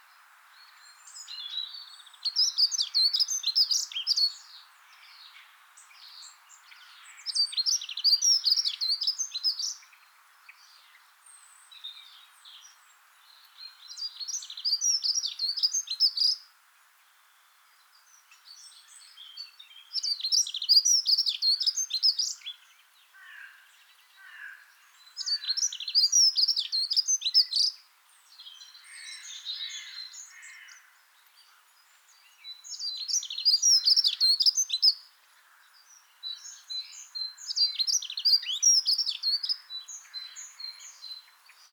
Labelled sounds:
Dunnock (Prunella modularis)
- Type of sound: song